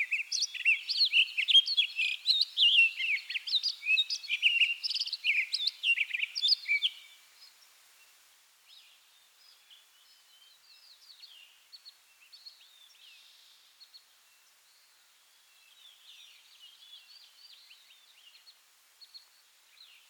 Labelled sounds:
Townsend's Solitaire (Myadestes townsendi)
- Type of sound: song